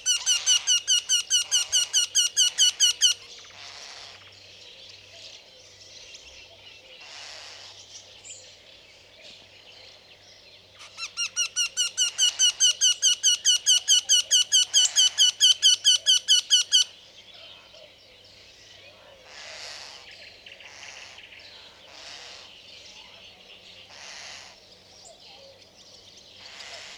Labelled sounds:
Eurasian Wryneck (Jynx torquilla)
- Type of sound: song